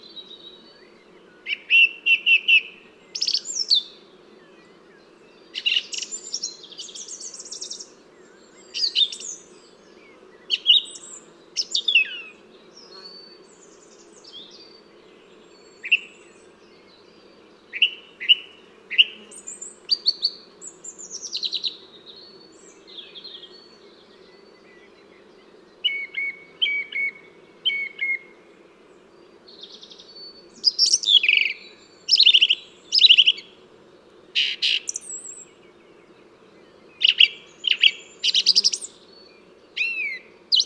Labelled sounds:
Song Thrush (Turdus philomelos)
- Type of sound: song
- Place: Valdrôme, Drôme, Auvergne-Rhône-Alpes, France
- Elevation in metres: 1400
- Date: 2018-06-26 09:00